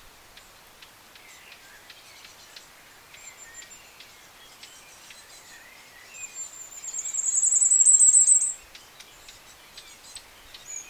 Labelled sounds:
Common Firecrest (Regulus ignicapilla)